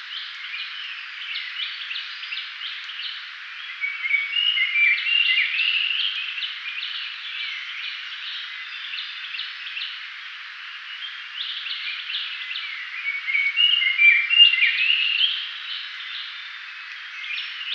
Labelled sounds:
Dapple-throat (Arcanator orostruthus)
- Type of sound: song